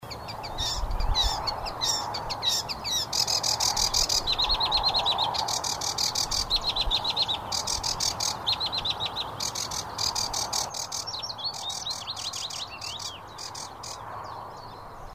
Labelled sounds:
Sedge Warbler (Acrocephalus schoenobaenus)
- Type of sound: song
- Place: Arcot Pond, Northumberland, United Kingdom
- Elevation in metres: 64
- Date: 2011-04-20 08:00